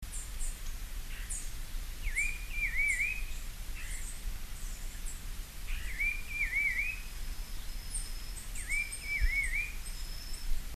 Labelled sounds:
Rufous-browed Peppershrike (Cyclarhis gujanensis)
- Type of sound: song
- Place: Reserva Biológica Estadual da Canela Preta, Botuverá Santa Catarina, Brazil
- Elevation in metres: 600
- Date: 2010-03-31 17:00